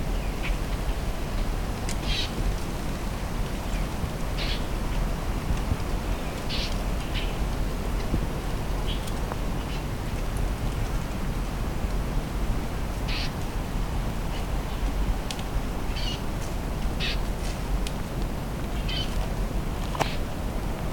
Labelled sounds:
Nauru Reed Warbler (Acrocephalus rehsei)
- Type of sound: call, song
- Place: Anetan, Nauru
- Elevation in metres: 20
- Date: 2017-02-24 14:00
- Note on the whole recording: Two birds flycatching from crown of dead tree. Bill snaps faintly audible at 49,50,107,108,117 and 127 sec